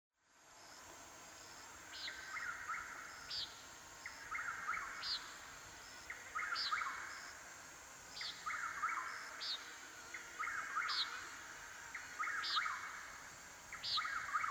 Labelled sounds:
Chuck-will's-widow (Antrostomus carolinensis)
- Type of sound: song
- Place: Research Road, Everglades National Park, Florida, United States
- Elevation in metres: 0
- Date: 2014-05-25 20:55
- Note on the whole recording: open pine forest multiple birds, some get closer later in recording